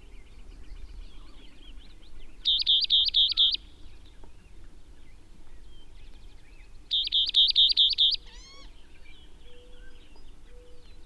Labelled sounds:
Rock Wren (Salpinctes obsoletus)
- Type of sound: song